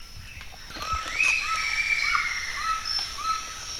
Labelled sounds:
Curve-billed Scythebill (Campylorhamphus procurvoides)
- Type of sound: song
- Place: Rio Cristalino Jungle Lodge, Mato Grosso, Brazil
- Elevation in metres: 200
- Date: 2005-07-22 07:45
- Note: ID certainty 100%. (Archiv. tape 372 side B track 48 seq. D)